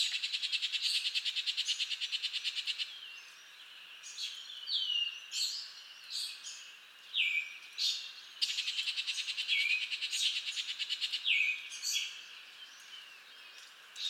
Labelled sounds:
Black-backed Oriole (Icterus abeillei)
- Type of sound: call
- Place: Lomas de Bezares Miguel Hidalgo Mexico city, Mexico
- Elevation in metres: 2500
- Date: 2021-06-13 06:30